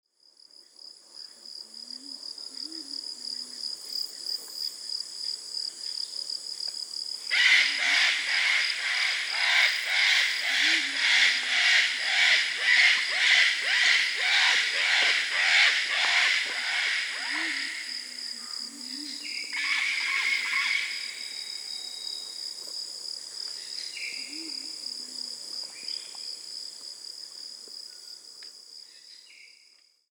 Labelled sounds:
Eclectus Parrot (Eclectus roratus)
- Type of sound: call
- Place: Waigeo, Raja Ampat Islands, West Papua, Indonesia
- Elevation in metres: 750
- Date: 2014-12-26 17:55